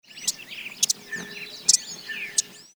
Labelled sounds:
Glittering-bellied Emerald (Chlorostilbon lucidus)
- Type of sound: canto em voo
- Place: Sítio Pau Preto, Brazil
- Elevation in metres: 560
- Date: 2018-02-22 05:40